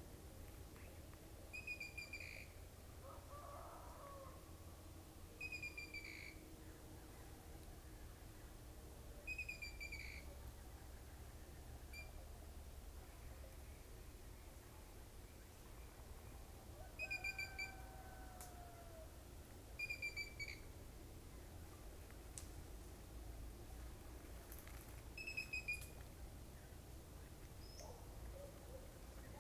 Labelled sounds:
'Maranhao-Piaui' Pygmy Tyrant (Myiornis sp)
- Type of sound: song